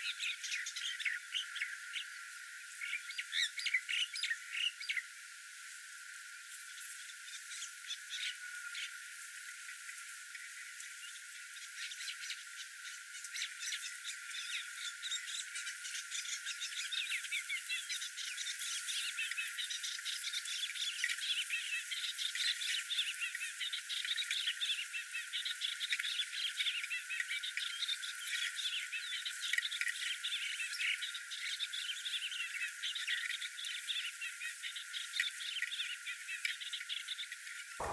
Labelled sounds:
Eastern Olivaceous Warbler (Iduna pallida)
- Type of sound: song